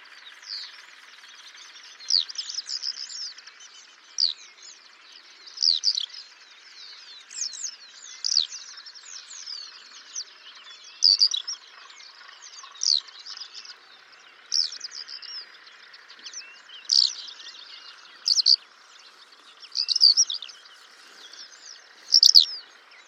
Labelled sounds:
Eurasian Skylark (Alauda arvensis)